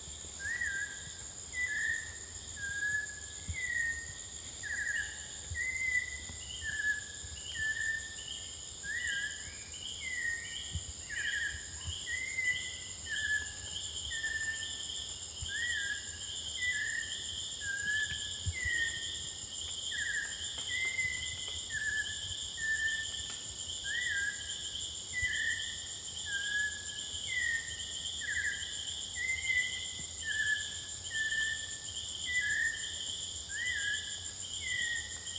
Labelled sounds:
White-necked Thrush (Turdus albicollis)
- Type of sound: song
- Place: Réserve naturelle régionale Trésor (near Roura), Arrondissement de Cayenne, French Guiana
- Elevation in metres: 260
- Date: 2022-11-09